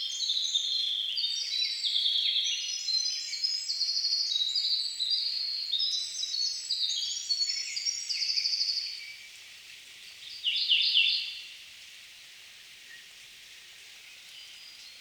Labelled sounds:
Mourning Warbler (Geothlypis philadelphia)
- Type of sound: song